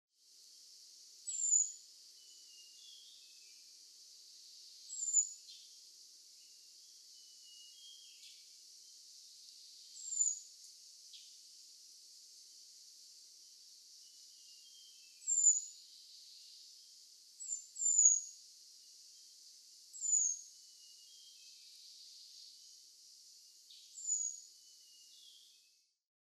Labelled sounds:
Green Twinspot (Mandingoa nitidula)
- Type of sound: song
- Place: Chowo forest, Nyika NP, Zambia
- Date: 2017-12-09 06:30